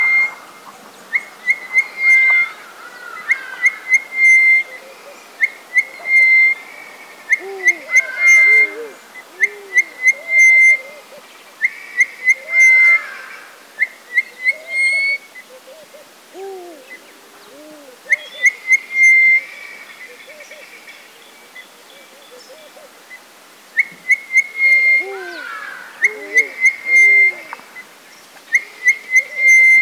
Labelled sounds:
Orange-breasted Bushshrike (Chlorophoneus sulfureopectus)
- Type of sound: call
- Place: Ventersdorp, Southern DC, North West, South Africa
- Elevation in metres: 1500
- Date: 2018-03-20 06:00
- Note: This bird is about 200km from where it is normally found